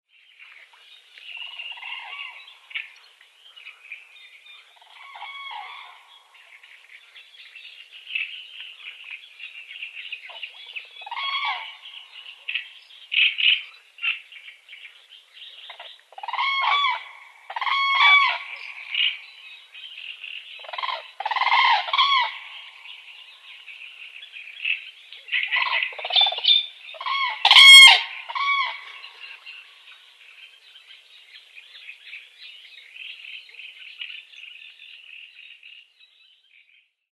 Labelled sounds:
Common Crane (Grus grus)
- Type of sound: flight call
- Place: Pūre parish, Tukums Municipality, Latvia
- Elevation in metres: 50
- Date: 2016-05-24 21:45